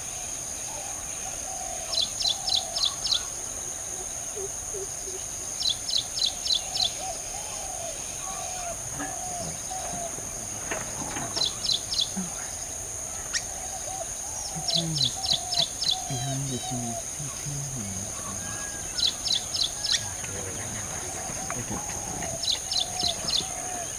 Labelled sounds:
Ashy Prinia (Prinia socialis)
- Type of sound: call